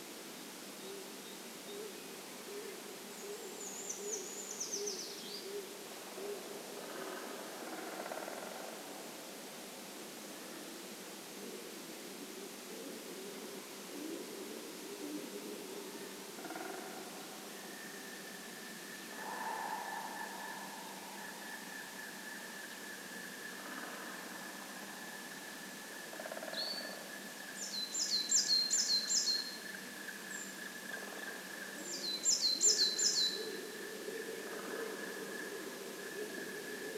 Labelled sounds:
Stock Dove (Columba oenas)